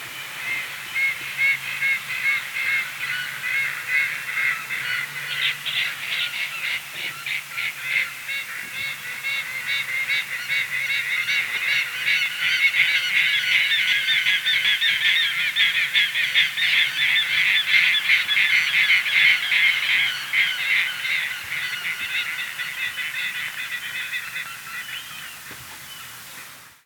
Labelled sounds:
Tasmanian Nativehen (Tribonyx mortierii)
- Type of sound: alarm call, call
- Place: Tinderbox Marine Reserve, Tasmania, Australia
- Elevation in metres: 10
- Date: 2017-08-21 16:00